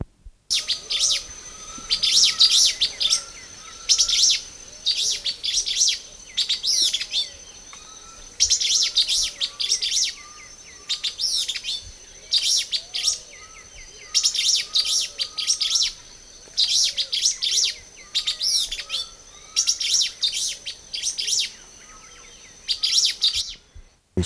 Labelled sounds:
Silver-beaked Tanager (Ramphocelus carbo)
- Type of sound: song
- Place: Noel Kempff Mercado National Park, Flor de Oro, Bolivia
- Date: 2002-12-06 05:18
- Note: Perch height 8 m. Distance to mike: 10 m. Habitat: Evergreen lowland forest, Seasonally flooded forest, Forest edge. Ref: NKM13A418